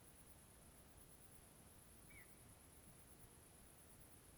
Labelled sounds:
Little Bittern (Ixobrychus minutus)
- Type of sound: call, flight call
- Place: Gmina Milicz, milicki, Województwo dolnośląskie, Poland
- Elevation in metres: 120
- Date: 2018-07-24 23:42
- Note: Nocturnal recording. Pine forest complex close to big fish complex